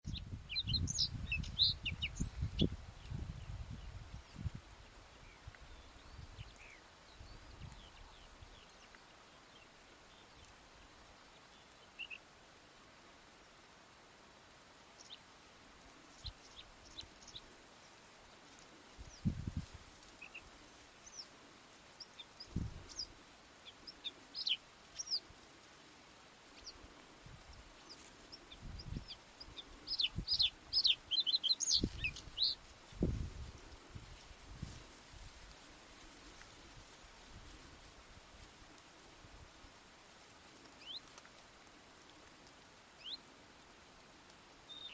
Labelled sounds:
Bluethroat (Luscinia svecica)
- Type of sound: song
- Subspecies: volgae
- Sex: male
- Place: Toky, Pidvolochys'kyi district, Ternopil's'ka oblast, Ukraine
- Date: 2017-04-17 11:14